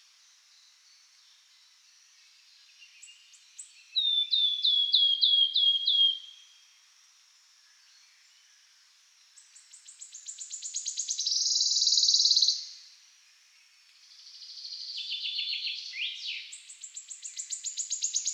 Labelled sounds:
Wood Warbler (Phylloscopus sibilatrix)
- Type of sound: song